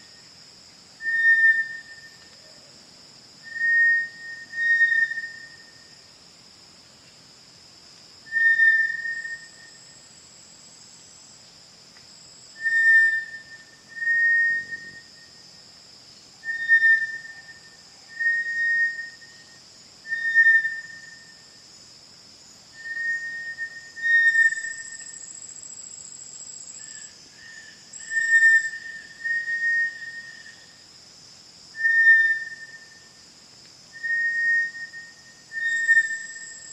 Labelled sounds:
Cinereous Tinamou (Crypturellus cinereus)